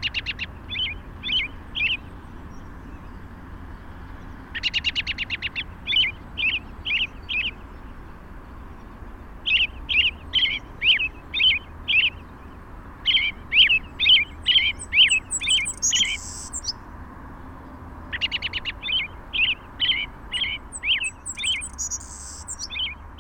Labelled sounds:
Savannah Sparrow (Passerculus sandwichensis)
- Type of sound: song